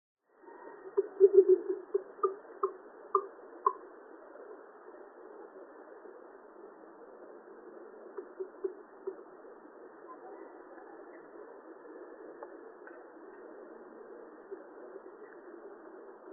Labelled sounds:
Andean Motmot (Momotus aequatorialis)
- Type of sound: call, drumming
- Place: Reserva Entreaguas, Coello - Cocora, Ibagué, Tolima, Colombia
- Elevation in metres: 1200
- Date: 2016-05-25 07:17
- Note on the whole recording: Individuo con emisión de reclamos no usuales de la especie, en una percha a unos 2.5 m al interior de camino oscuro en relicto de bosque secundario, forrajeando y con un insecto en el pico. Grabación realizada en el marco del Proyecto "Efectos del ruido antropogénico sobre las características vocales en aves urbanas de la ciudad de Ibagué: diagnóstico del ruido y bioindicación", desarrollado por la Universidad de Ibague